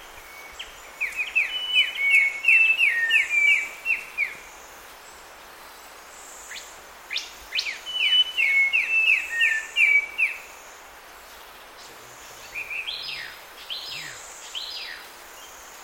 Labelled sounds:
Melodious Babbler (Malacopteron palawanense)
- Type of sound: call, song
- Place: Iwahig, Palawan, Philippines
- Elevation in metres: 80
- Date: 2015-01-28 09:00